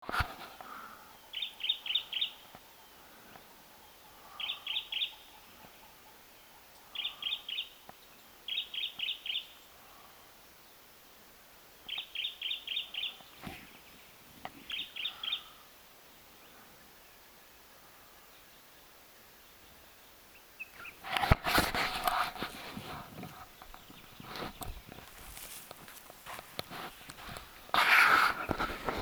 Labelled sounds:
Bar-throated Apalis (Apalis thoracica)
- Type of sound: call
- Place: Bush near vlei, Lajuma Research Centre, Limpopo, South Africa
- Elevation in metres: 1300
- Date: 2019-08-16 08:30